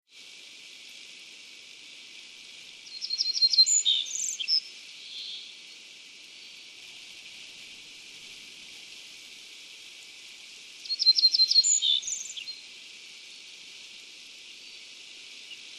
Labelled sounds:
Little Bunting (Emberiza pusilla)
- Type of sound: song
- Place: Lusperbryggan, Porjus, Lappland, Sweden
- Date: 2008-06-25
- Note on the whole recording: Recorded at morning in strong wind and rain